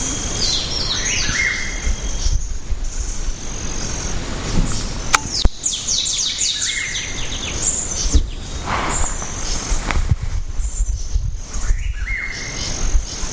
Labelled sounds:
Malayan Laughingthrush (Trochalopteron peninsulae)
- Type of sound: song
- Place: Fraser's Hill, Pahang, Malaysia
- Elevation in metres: 1200
- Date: 2012-11-02 12:45